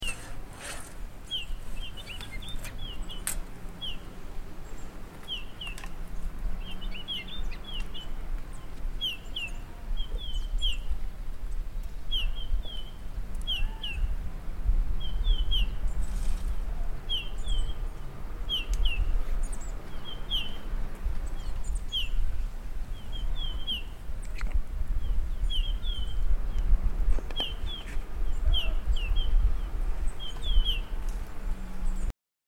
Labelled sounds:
Red-headed Bullfinch (Pyrrhula erythrocephala)
- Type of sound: call
- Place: Sarahan, Shimla, Himachal Pradesh, India
- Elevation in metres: 2200
- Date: 2013-01-23 16:30